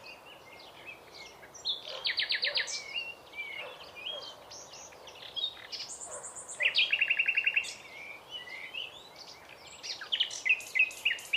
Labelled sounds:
Common Nightingale (Luscinia megarhynchos)
- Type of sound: song